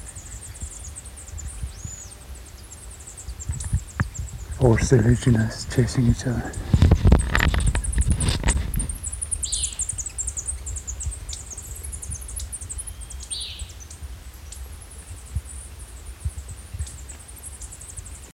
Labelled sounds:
White-tailed Starfrontlet (Coeligena phalerata)
- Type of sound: call